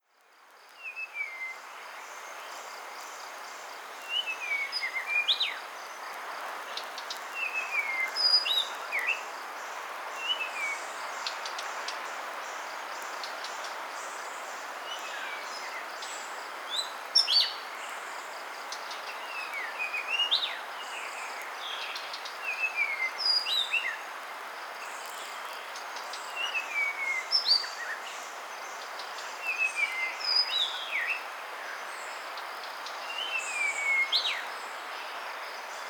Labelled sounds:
White-vented Shama (Copsychus niger)
- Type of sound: call, song
- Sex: female, male
- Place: St. Paul's Subterranean national park, Palawan, Philippines
- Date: 1985-03-03 06:30
- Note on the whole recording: song of male, calls of female; same birds as on XC 164672